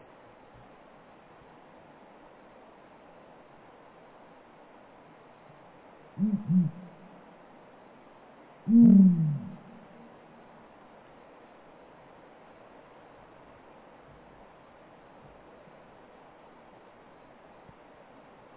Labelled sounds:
Blakiston's Fish Owl (Bubo blakistoni)
- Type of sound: duet
- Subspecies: doerriesi
- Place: Margaritovo, Olginsky District, Primorsky Krai, Russian Federation
- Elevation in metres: 40
- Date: 2012-05-11 00:30